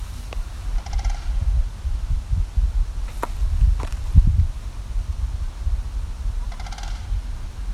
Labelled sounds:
Sandhill Crane (Antigone canadensis)
- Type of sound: call
- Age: adult
- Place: Martindale Flats, Vancouver Island, British Columbia, Canada
- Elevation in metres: 20
- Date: 2019-08-12 10:30